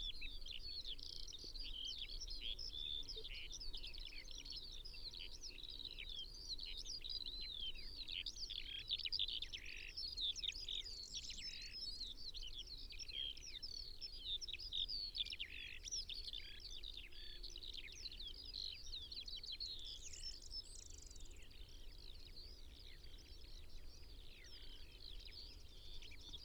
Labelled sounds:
Eurasian Skylark (Alauda arvensis)
- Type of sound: song
- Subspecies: arvensis
- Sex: male
- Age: adult
- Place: Ryedale District (near West Lutton), North Yorkshire, England, United Kingdom
- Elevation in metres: 120
- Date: 2023-06-28 07:02